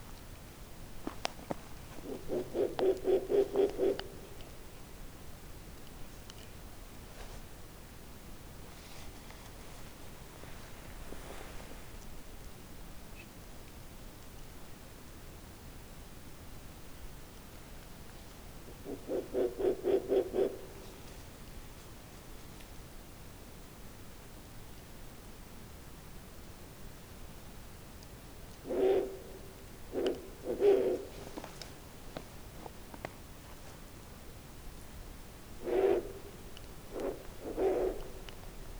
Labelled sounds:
Ural Owl (Strix uralensis)
- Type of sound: call